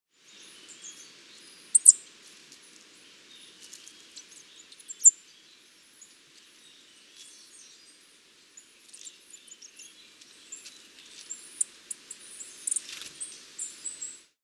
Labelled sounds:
Black-cheeked Warbler (Basileuterus melanogenys)
- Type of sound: call
- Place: Mirador de Quetzales, km70 Cerro de la Muerte, San José, Costa Rica
- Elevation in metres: 2750
- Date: 2010-03-18 09:50